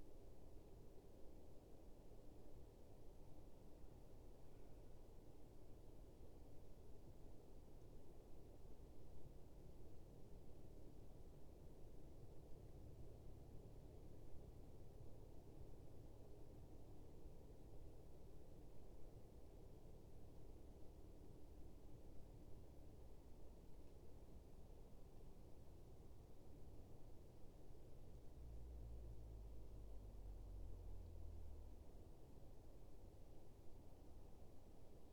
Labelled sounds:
Great Grey Owl (Strix nebulosa)
- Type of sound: song